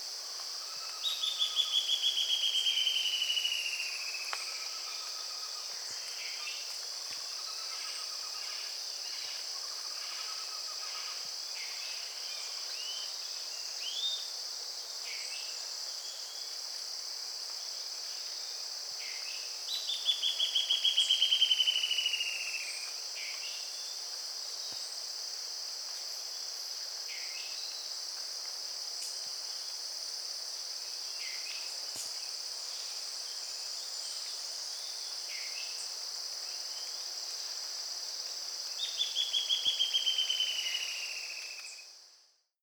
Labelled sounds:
Inambari Woodcreeper (Lepidocolaptes fatimalimae)
- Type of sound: song